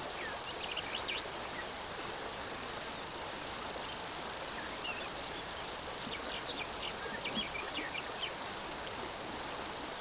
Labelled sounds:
Common Grasshopper Warbler (Locustella naevia)
- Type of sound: song